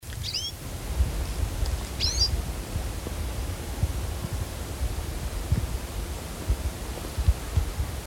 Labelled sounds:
Andean Siskin (Spinus spinescens)
- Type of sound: call
- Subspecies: spinescens
- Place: Cesar/Magdalena: 3 km NNW Nabusimake, Sierra Nevada de Santa Marta (10.583, -73.600), Colombia
- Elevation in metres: 2550
- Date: 2007-02-20 09:00
- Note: Not seen very well. Edge of humid forest. Krabbe (2008) cut 1. Tape reference: A 105